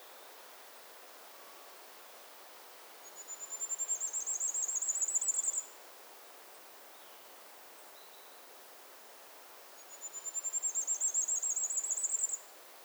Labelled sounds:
Common Firecrest (Regulus ignicapilla)
- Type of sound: song
- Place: Arrondissement de Dijon (near Poiseul-lès-Saulx), Côte-d'Or, Bourgogne-Franche-Comté, France
- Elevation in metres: 420
- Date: 2024-04-06 10:00